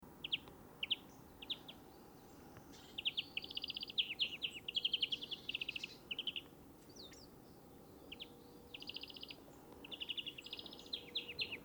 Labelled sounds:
European Greenfinch (Chloris chloris)
- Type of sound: song
- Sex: male
- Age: adult
- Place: Helgøya, Ringsaker, Hedmark, Norway
- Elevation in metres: 280
- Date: 2022-03-15 10:48